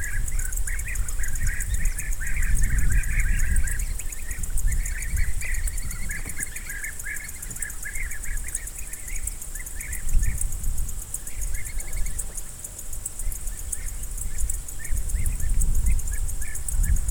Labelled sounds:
European Bee-eater (Merops apiaster)